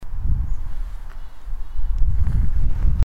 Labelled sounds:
Willow Tit (Poecile montanus)
- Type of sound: call
- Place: Osudden, Värnamo Municipality, Jönköpings län, Sweden
- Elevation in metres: 140
- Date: 2023-09-23 10:00
- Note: Only the second record for this well-watched site, the first was in late august 1982! This is away from coniferous forest